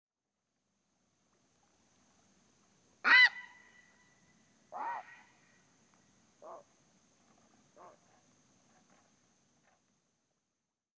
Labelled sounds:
Grey Heron (Ardea cinerea)
- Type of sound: call, flight call, nocturnal flight call
- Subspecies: jouyi
- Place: Jiuduansha Wetland National Nature Reserve, Shanghai, China
- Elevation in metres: 0
- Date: 2023-09-08 00:37